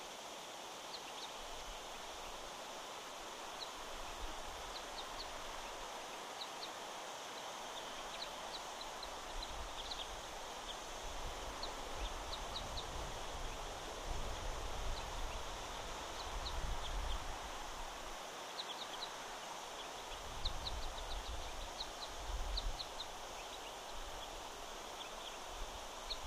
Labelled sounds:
Red Crossbill (Loxia curvirostra)